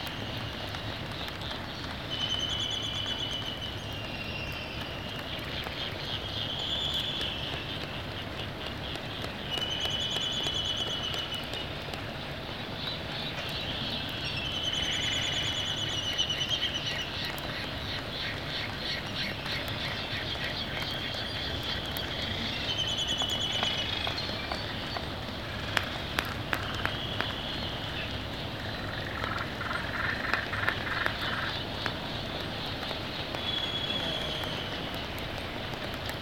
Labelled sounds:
Laysan Albatross (Phoebastria immutabilis)